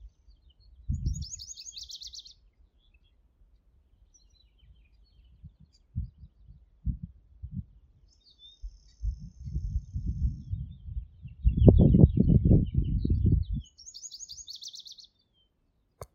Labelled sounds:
Lazuli Bunting (Passerina amoena)
- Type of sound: song
- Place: Reno, Washoe County, Nevada, United States
- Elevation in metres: 1700
- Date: 2019-06-03 06:30